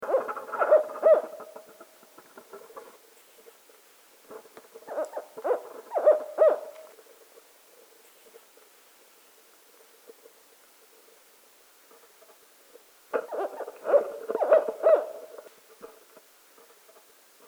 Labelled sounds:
Fulvous Owl (Strix fulvescens)
- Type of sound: song
- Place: Cerro San Felipe, Oaxaca, Mexico
- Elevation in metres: 2900
- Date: 2015-03-31 05:49